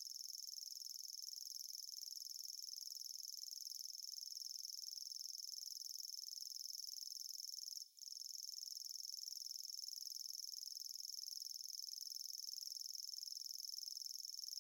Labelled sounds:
Common Grasshopper Warbler (Locustella naevia)
- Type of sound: song